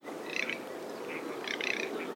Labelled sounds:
Garganey (Spatula querquedula)
- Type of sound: song
- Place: Wetteraukreis (near Reichelsheim (Wetterau)), Darmstadt, Hessen, Germany
- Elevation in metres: 120
- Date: 2022-04-14 08:30